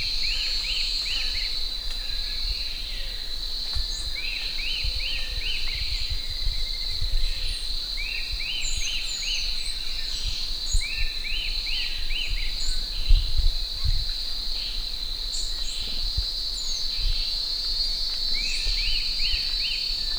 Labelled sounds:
Rufous-tailed Attila (Attila phoenicurus)
- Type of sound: song
- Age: adult
- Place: Parque Provincial Cruce Caballero, San Pedro depto, Misiones, Argentina
- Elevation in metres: 620
- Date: 2014-10-23 08:30
- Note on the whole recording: Individuo territorial vocalizando durante largo tiempo, en las primeras horas del dia. Desde la copa de un yvyra pyta oculto entre hojas